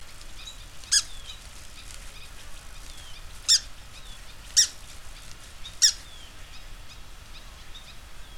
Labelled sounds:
Brazilian Ruby (Clytolaema rubricauda)
- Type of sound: call
- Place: Itatiaia National Park, Rio de Janeiro, Brazil
- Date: 2004-07-29 16:00
- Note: ID certainty 100%. (Archiv. tape 327 side A track 10 seq. C)